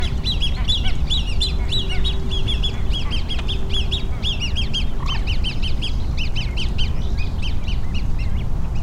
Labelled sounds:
Great Crested Grebe (Podiceps cristatus)
- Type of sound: begging call
- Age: nestling
- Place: Arrondissement d’Ath (near Bernissart), Hainaut, Wallonia, Belgium
- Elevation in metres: 20
- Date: 2023-09-07 14:00
- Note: Not edited sound recording